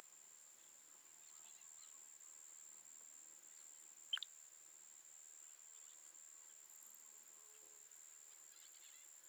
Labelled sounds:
Cock-tailed Tyrant (Alectrurus tricolor)
- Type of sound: call
- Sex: male
- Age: adult
- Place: Exaltacion (near Palmira), Yacuma, Departamento del Beni, Bolivia
- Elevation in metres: 140
- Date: 2023-08-30 07:58